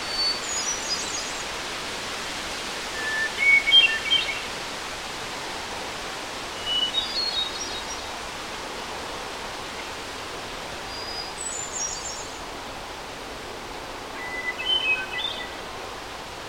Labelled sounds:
Hermit Thrush (Catharus guttatus)
- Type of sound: song